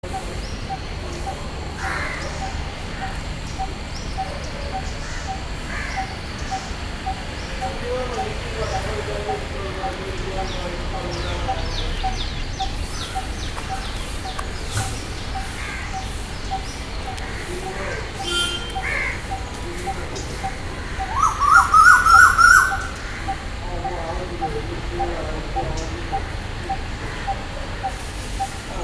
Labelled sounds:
Coppersmith Barbet (Psilopogon haemacephalus)
- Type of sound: call
- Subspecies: indicus
- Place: Bardez (near Calangute), North Goa, Goa, India
- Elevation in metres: 10
- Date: 2014-11-27 08:30